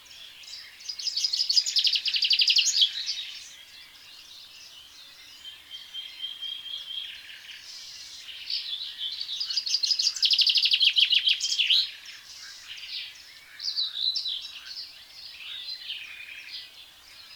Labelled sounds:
Common Chaffinch (Fringilla coelebs)
- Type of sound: song
- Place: La Cerlangue, Seine-Maritime, Normandie, France
- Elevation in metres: 0
- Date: 2019-04-23 07:30
- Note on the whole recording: TascamDR05 and Wildtronics parabole